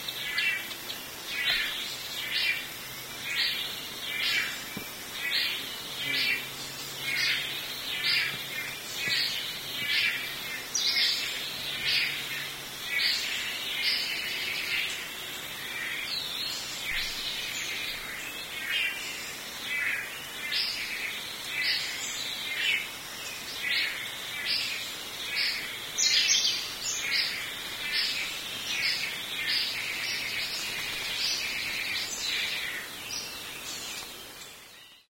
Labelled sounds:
Long-tailed Manakin (Chiroxiphia linearis)
- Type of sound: lek dance sound